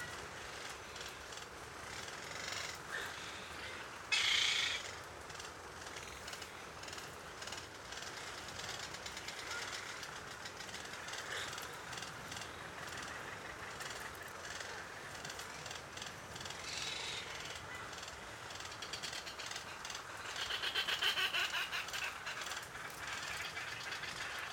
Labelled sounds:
Black Noddy (Anous minutus)
- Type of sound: call